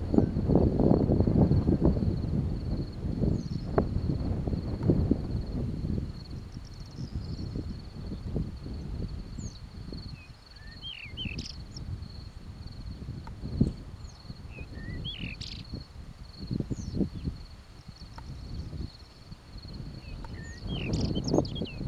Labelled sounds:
Whinchat (Saxicola rubetra)
- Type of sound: song